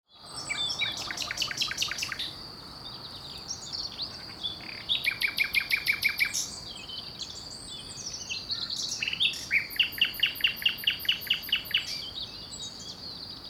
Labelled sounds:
Common Nightingale (Luscinia megarhynchos)
- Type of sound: song
- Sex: male
- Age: adult
- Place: La Limouzinière, Loire-Atlantique, Pays de la Loire, France
- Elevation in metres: 30
- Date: 2020-04-26 21:45
- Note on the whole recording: Recorded using Tascam DR100MK3. Built in cardioid condenser mics. Bird was in a tree on edge of field as light was beginning to fade. No noise reduction treatment has been applied to this recording